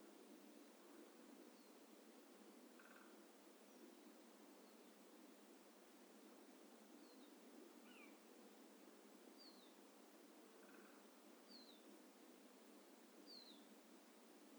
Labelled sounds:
Eurasian Jay (Garrulus glandarius)
- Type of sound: call